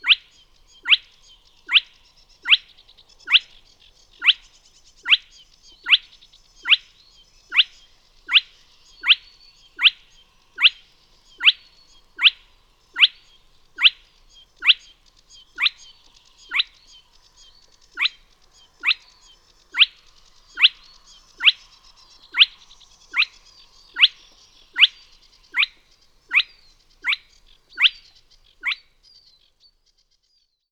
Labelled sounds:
Spotted Crake (Porzana porzana)
- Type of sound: song